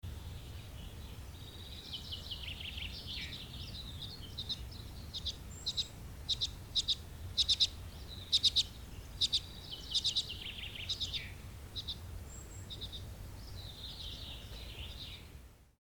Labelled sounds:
Common Redpoll (Acanthis flammea)
- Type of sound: flight call
- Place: Helsinki, Santahamina, Finland
- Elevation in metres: 10
- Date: 2023-05-22 06:19